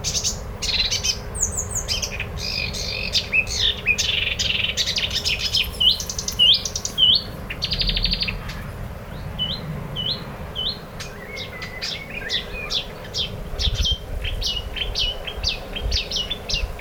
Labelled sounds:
Marsh Warbler (Acrocephalus palustris)
- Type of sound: song